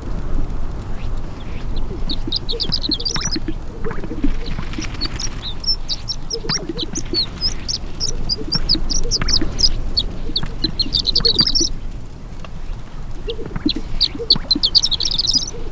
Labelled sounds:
Sage Grouse (Centrocercus urophasianus)
- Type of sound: song